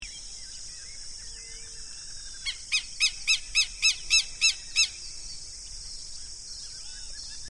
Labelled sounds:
Southern Lapwing (Vanellus chilensis)
- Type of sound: call
- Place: Reserva Ecológica de Guapi Açu (REGUA), RJ, Brazil
- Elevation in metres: 30
- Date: 2011-11-12 07:35
- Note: Short sample of the typical contact call. At the wetland pond near the volunteer dorms and lodge